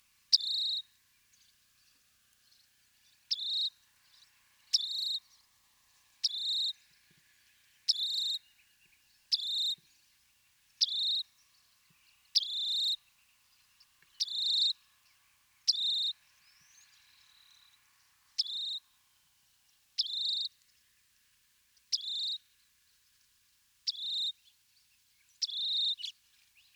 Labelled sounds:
Rock Wren (Salpinctes obsoletus)
- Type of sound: call
- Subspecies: obsoletus
- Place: Teotitlán del Valle, Teotitlán del Valle, Oaxaca, Mexico
- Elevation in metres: 1700
- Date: 2021-02-09 10:00